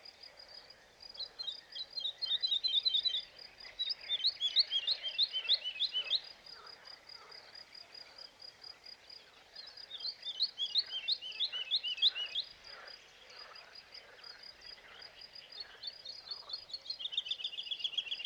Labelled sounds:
Woodlark (Lullula arborea)
- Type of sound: song